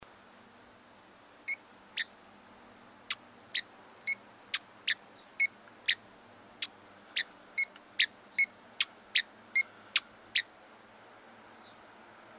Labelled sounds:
Hooded Visorbearer (Augastes lumachella)
- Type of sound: song
- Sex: male
- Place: Morro do Pai Inácio, Chapada Diamantina, Bahia, Brazil
- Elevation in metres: 1100
- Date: 2002-07-16 16:37
- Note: campo rupestre - same bird as recorded in XC329796